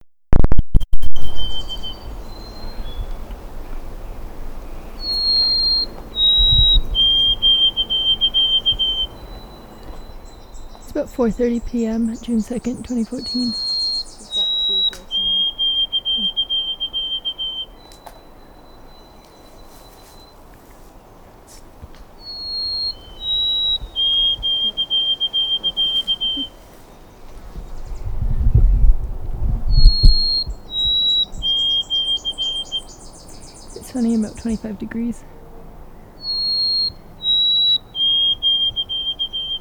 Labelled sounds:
White-throated Sparrow (Zonotrichia albicollis)
- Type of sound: song
- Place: Slave Lake, Canada
- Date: 2016-06-02 16:30